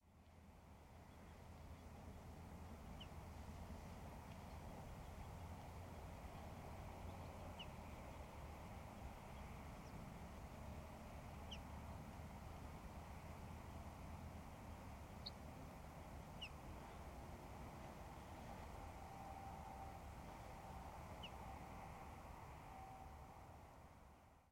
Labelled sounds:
Ortolan Bunting (Emberiza hortulana)
- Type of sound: call, flight call
- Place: Hochfläche östlich Hochdorf an der Enz bei Ludwigsburg, Baden-Württemberg, Germany
- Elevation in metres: 340
- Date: 2023-08-22 08:41